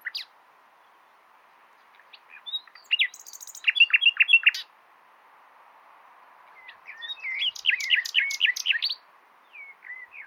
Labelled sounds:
Common Nightingale (Luscinia megarhynchos)
- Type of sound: song